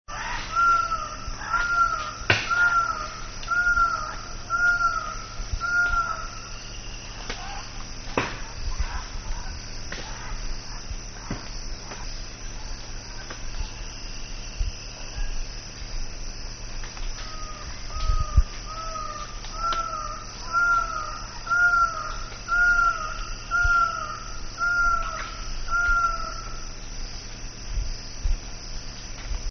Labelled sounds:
Slaty-backed Forest Falcon (Micrastur mirandollei)
- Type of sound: song
- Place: Belo Monte, right bank of Rio Xingu, Pará, Brazil
- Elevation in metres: 100
- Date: 2008-04-12 08:30
- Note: first sequence incomplete